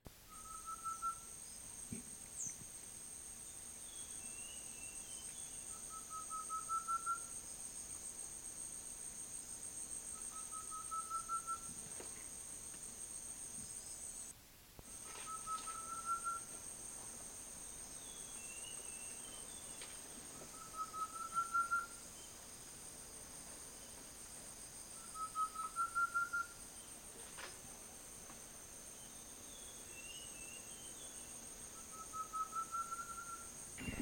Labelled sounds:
Thicket Antpitta (Hylopezus dives)